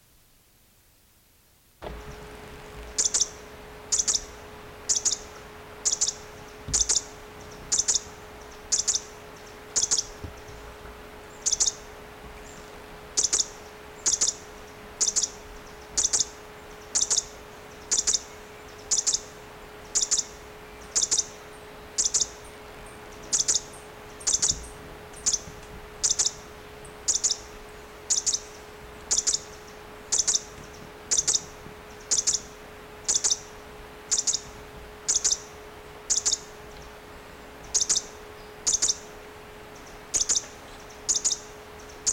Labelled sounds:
Lesser Violetear (Colibri cyanotus)
- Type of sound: song
- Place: La Colorada, Arcabuco, Boyacá, Colombia
- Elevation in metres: 2720